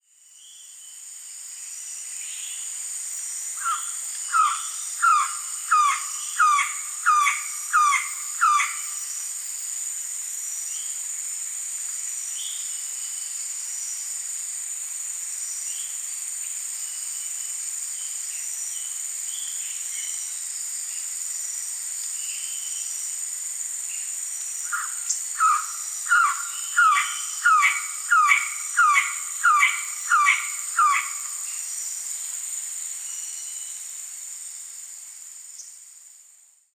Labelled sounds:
Red-naped Trogon (Harpactes kasumba)
- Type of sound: song
- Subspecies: kasumba
- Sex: male
- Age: adult
- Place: Johor, Panti Forest Reserve, Malaysia
- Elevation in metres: 10